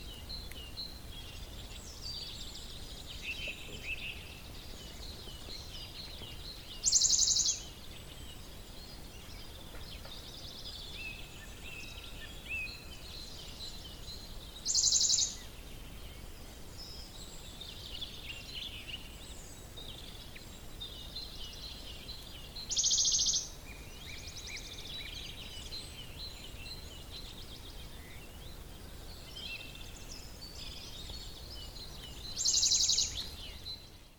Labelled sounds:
Western Bonelli's Warbler (Phylloscopus bonelli)
- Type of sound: song